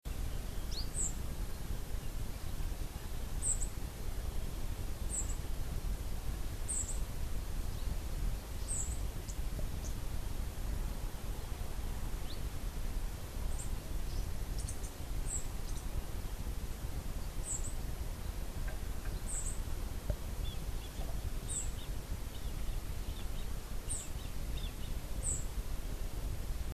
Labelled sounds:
Abyssinian Slaty Flycatcher (Melaenornis chocolatinus)
- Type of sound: call
- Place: Addis Ababa, Ethiopia
- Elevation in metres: 2340
- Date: 2009-12-29